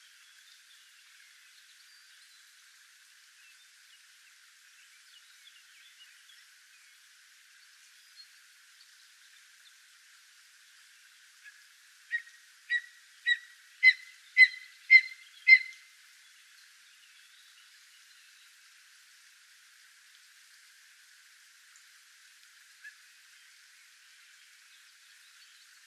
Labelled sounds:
Lesser Spotted Eagle (Clanga pomarina)
- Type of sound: begging call